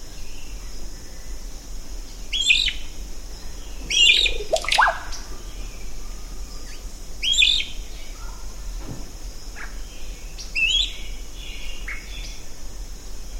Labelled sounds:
Black-billed Thrush (Turdus ignobilis)
- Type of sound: call